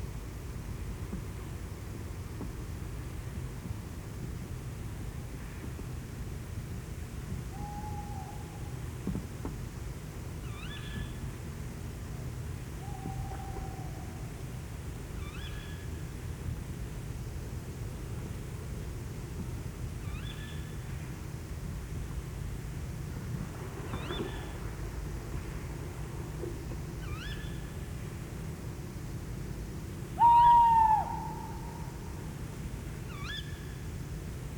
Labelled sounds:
Tawny Owl (Strix aluco)